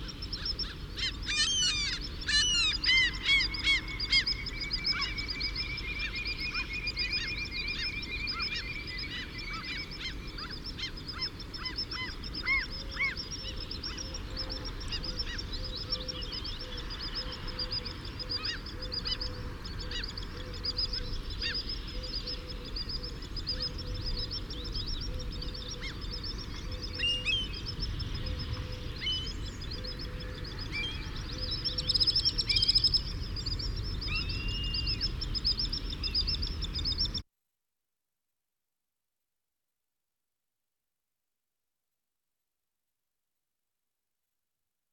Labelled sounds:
Common Gull (Larus canus)